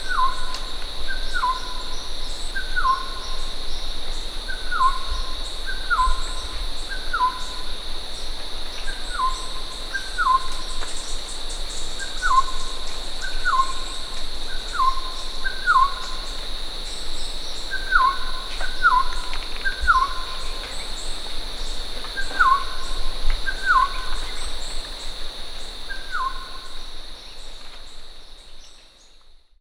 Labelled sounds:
Philippine Oriole (Oriolus steerii)
- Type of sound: song